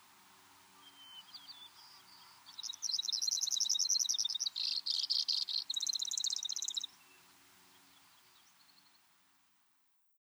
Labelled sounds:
Brewer's Sparrow (Spizella breweri)
- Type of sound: song